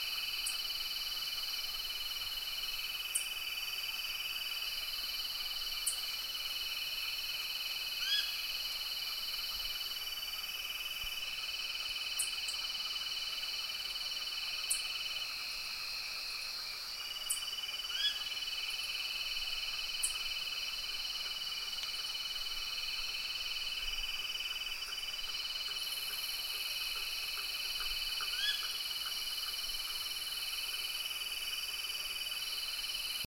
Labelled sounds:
Stygian Owl (Asio stygius)
- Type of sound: call